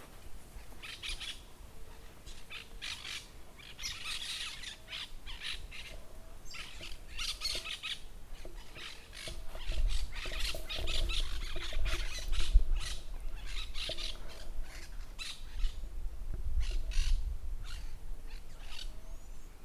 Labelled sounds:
Brown-throated Parakeet (Eupsittula pertinax)
- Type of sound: flight call